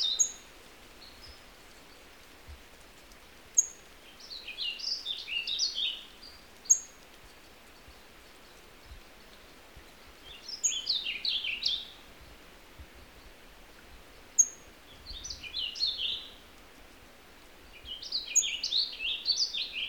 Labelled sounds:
Pacific-slope Flycatcher (Empidonax difficilis)
- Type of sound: call